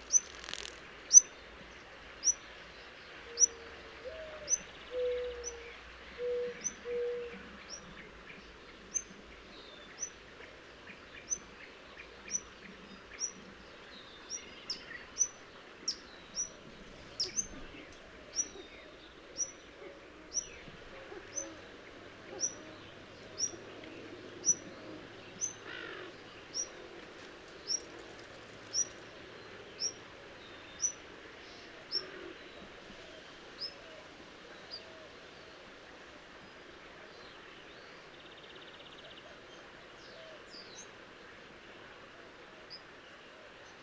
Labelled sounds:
Blue-throated Mountaingem (Lampornis clemenciae)